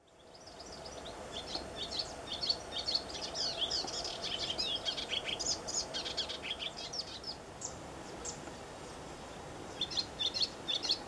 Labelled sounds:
Melodious Warbler (Hippolais polyglotta)
- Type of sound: song
- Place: Cabanas de Tavira (near Tavira), Tavira, Faro, Portugal
- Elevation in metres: 10
- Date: 2015-05-11 06:30
- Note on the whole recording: Not modified. Breezy conditions